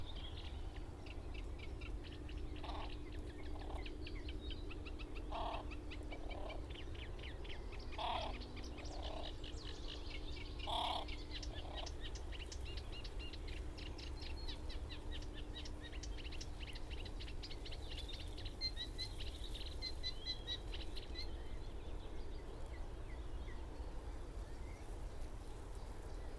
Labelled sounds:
Great Crested Grebe (Podiceps cristatus)
- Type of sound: call
- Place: Great Britain, Somerset, England, United Kingdom
- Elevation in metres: 0
- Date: 2019-04-26 13:49